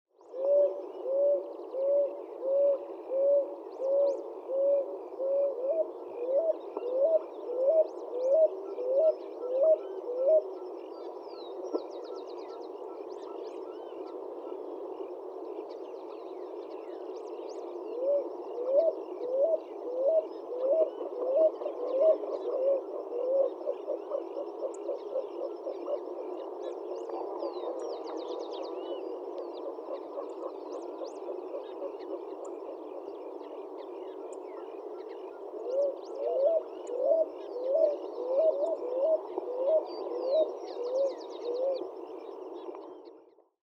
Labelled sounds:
Picui Ground Dove (Columbina picui)